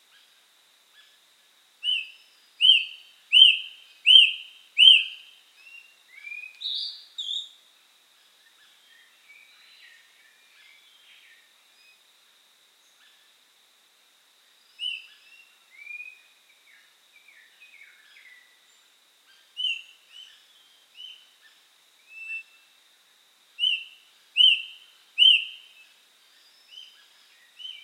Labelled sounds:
Rusty-breasted Cuckoo (Cacomantis sepulcralis)
- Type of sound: song